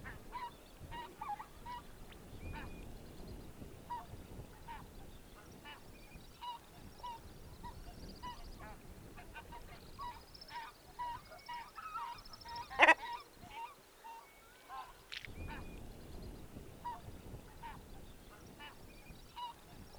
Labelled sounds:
Baikal Teal (Sibirionetta formosa)
- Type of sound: call